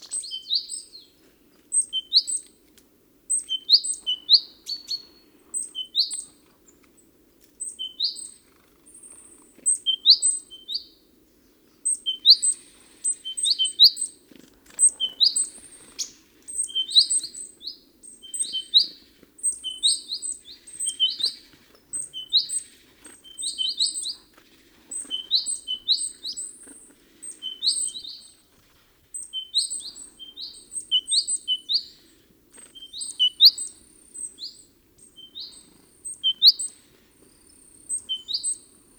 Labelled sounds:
Great Tit (Parus major)
- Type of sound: lekking/play